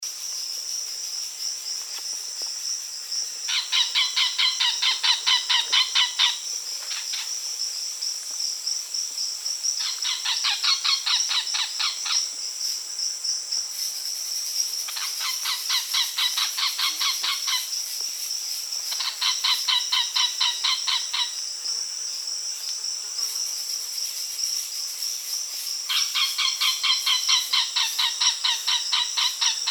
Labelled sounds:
Sulphur-bellied Tyrant-Manakin (Neopelma sulphureiventer)
- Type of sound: call
- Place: Portillo, S of Iberia, Madre de Dios, Peru
- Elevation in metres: 300
- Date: 2011-11-19 10:45
- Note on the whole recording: Response to playback, from the same bird as in XC91676, perched about 2-3m up. Agitated with tail cocked, but crown patch not exposed; bill opened wide while vocalizaing